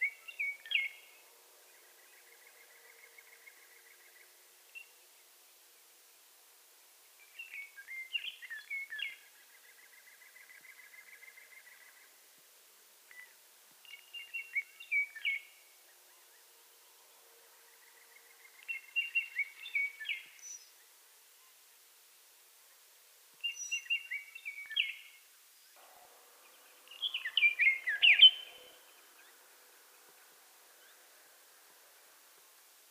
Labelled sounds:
Scott's Oriole (Icterus parisorum)